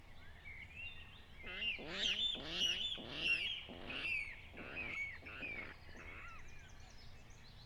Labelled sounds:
Water Rail (Rallus aquaticus)
- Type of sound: call
- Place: Hensies, Hainaut, Wallonie, Belgium
- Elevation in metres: 20
- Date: 2020-05-06 07:00
- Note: not edited recording. Sound trap EM172 + ZOOM H5